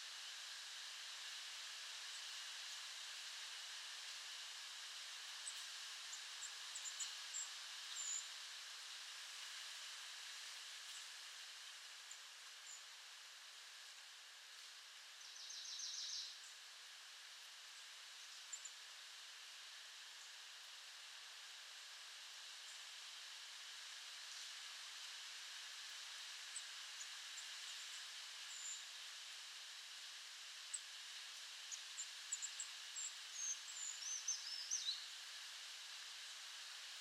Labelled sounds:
Brown Creeper (Certhia americana)